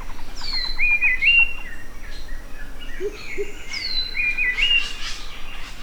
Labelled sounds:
White-breasted Wood Wren (Henicorhina leucosticta)
- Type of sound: song
- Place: Pooks Hill Lodge (near Springfield), Cayo District, Belize
- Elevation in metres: 90
- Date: 2023-04-21 06:43